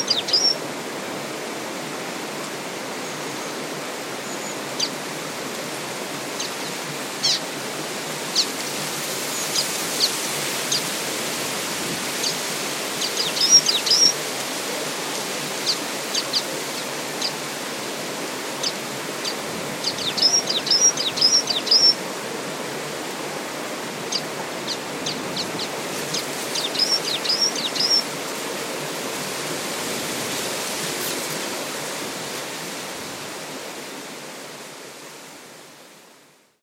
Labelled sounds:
Common Waxbill (Estrilda astrild)